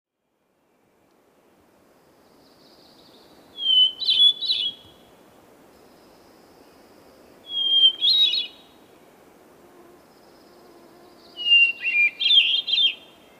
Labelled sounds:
Hermit Thrush (Catharus guttatus)
- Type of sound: song
- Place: Alta Trail, Sequoia NP, California, United States
- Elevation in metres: 2036
- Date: 2010-07-02 11:00